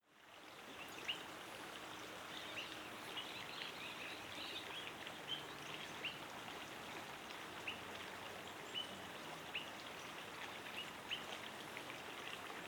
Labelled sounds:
Swainson's Thrush (Catharus ustulatus)
- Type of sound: creek sounds
- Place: Tuckerman Park (near Bozeman), Gallatin County, Montana, United States
- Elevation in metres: 1500
- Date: 2022-09-06 08:00